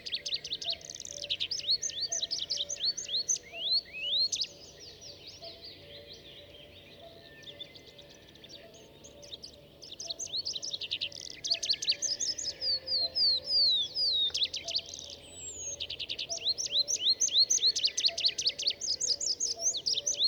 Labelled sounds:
Tree Pipit (Anthus trivialis)
- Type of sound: song